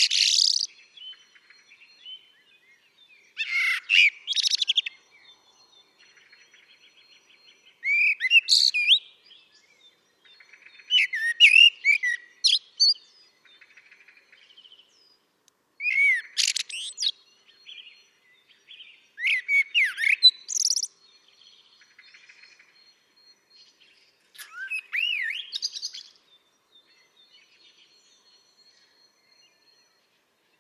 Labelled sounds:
Common Blackbird (Turdus merula)
- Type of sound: song